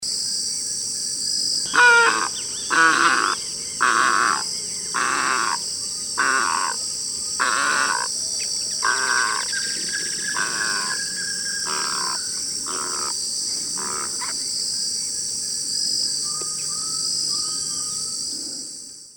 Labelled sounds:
Great Egret (Ardea alba)
- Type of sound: flight call
- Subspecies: egretta
- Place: Aquidauana, MS. Fazenda Aguapé, Brazil
- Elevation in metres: 128
- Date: 2004-07-15 07:40
- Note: Poção. Extensive marshland, with some open water, surrounded by low Cerrado woodland